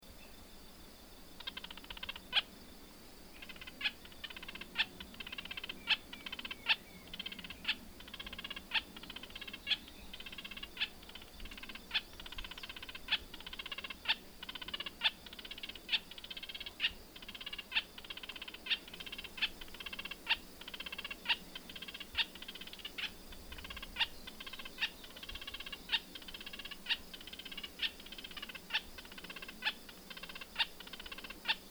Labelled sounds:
Rufous-capped Spinetail (Synallaxis ruficapilla)
- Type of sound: call
- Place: Santo André, Santo André, São Paulo- Estrada do Sal, Brazil
- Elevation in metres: 750
- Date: 2021-04-08 07:00